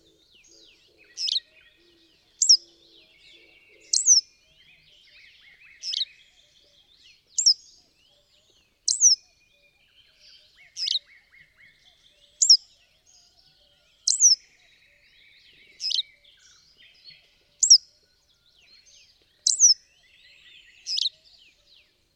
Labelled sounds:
Western Yellow Wagtail (Motacilla flava)
- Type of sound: subsong